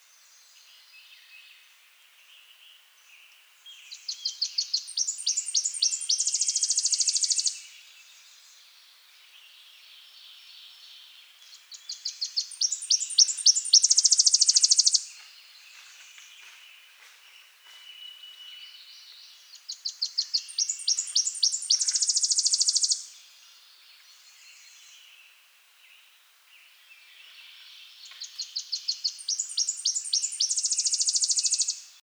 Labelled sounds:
Tennessee Warbler (Leiothlypis peregrina)
- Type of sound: song